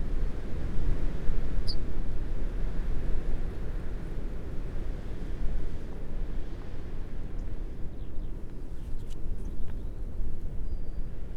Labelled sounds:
Yellowhammer (Emberiza citrinella)